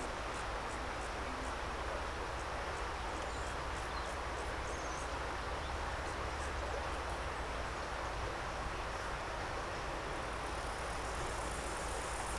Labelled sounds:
Rufous Grasshopper (Gomphocerippus rufus)
- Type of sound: calling song